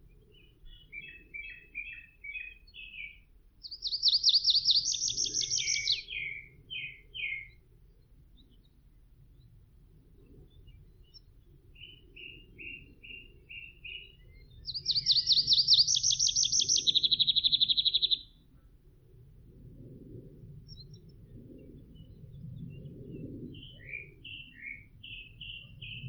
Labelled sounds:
Tree Pipit (Anthus trivialis)
- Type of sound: song